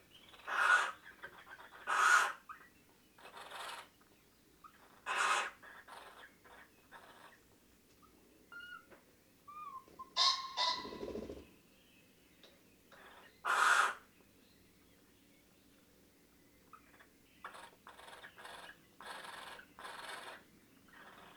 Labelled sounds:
Western Barn Owl (Tyto alba)